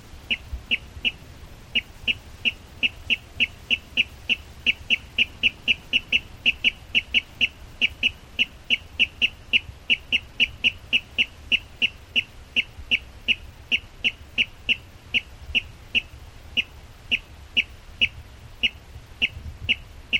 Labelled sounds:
Water Rail (Rallus aquaticus)
- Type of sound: song